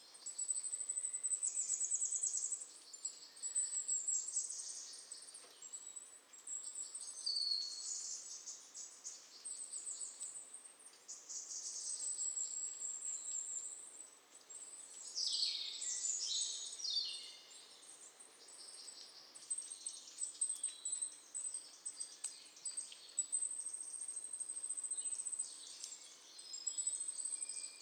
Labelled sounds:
Goldcrest (Regulus regulus)
- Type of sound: alarm call, call
- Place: Ville-d'Avray, Hauts-de-Seine, Île-de-France, France
- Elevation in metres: 130
- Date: 2020-11-11 08:00